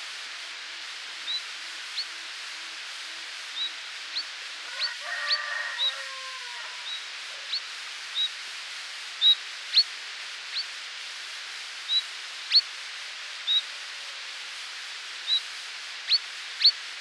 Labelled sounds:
Crimson-fronted Cardinal (Paroaria baeri)
- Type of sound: dawn song